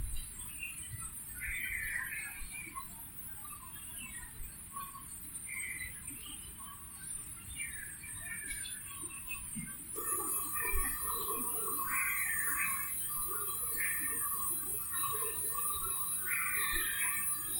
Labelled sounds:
Blue Pitta (Hydrornis cyaneus)
- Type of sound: song
- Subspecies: aurantiacus
- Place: (Phnom Aoral) ឃុំ ត្រពាំងជោ, ស្រុកឱរ៉ាល់, ខេត្តកំពង់ស្ពឺ, Cambodia
- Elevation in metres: 1700
- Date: 2015-02-14 07:30